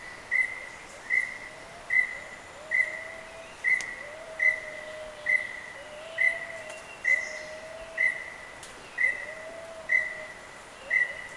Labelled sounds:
Blue-eared Barbet (Psilopogon duvaucelii)
- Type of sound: song
- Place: Kaeng Krachan National Park, Panoenthung Campsite, Km 30-32, Phetchaburi, Thailand
- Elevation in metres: 950
- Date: 2013-12-11 12:00